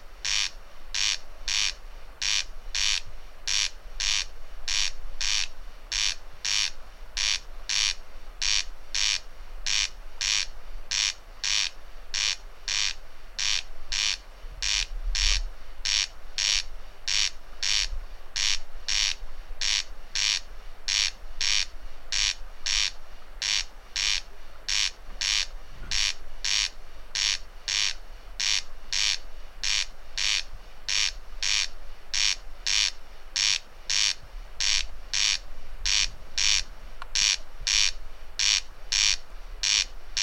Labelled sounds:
Corn Crake (Crex crex)
- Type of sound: song